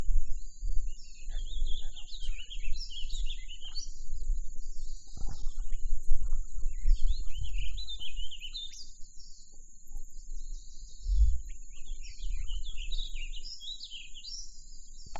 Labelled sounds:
Warbling Vireo (Vireo gilvus)
- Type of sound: song
- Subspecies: gilvus
- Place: Las Cienegas National Conservation Area (Empire Gulch), Pima County, Arizona, United States
- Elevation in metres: 1400
- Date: 2014-06-30 07:00